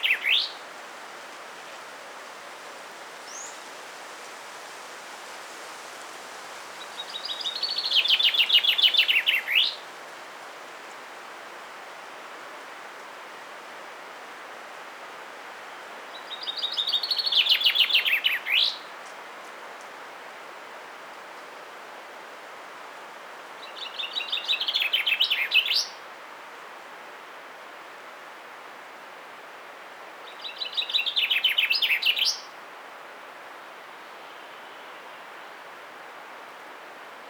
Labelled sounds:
Common Chaffinch (Fringilla coelebs)
- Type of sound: song